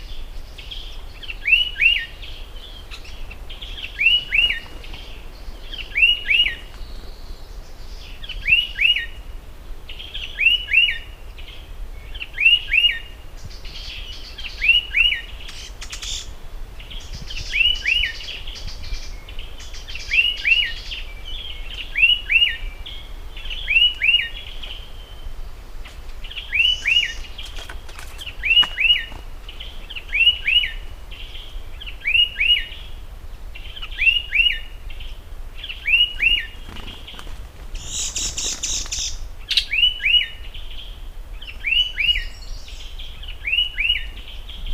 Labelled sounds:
Red-tailed Vanga (Calicalicus madagascariensis)
- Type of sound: song